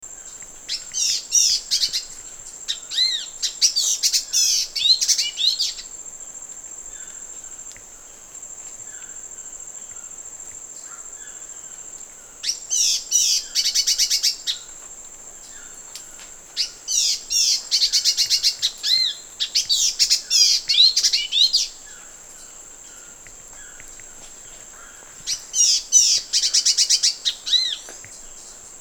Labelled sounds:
Tawny-faced Gnatwren (Microbates cinereiventris)
- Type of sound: song
- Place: Anchicayá Nature Camp, Colombia
- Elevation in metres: 850
- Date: 2017-11-17 11:00